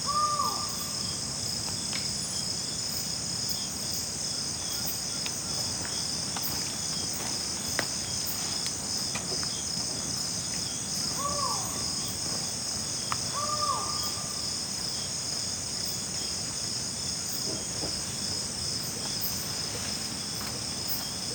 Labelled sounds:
Colima Pygmy Owl (Glaucidium palmarum)
- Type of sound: song
- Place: La Cruecita, Oaxaca, Mexico
- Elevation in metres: 70
- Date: 2022-11-27 5:56